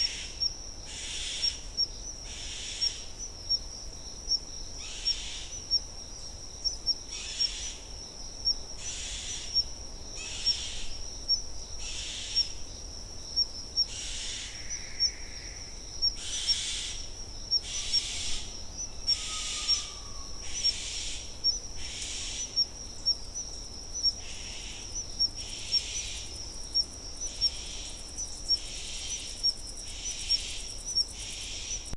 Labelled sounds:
Australian Masked Owl (Tyto novaehollandiae)